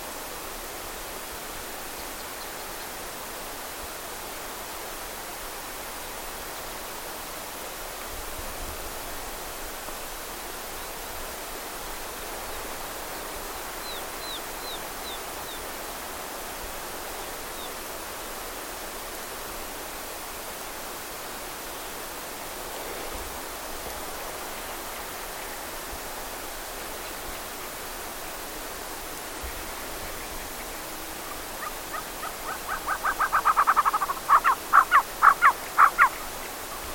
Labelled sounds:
Tibetan Snowcock (Tetraogallus tibetanus)
- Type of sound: song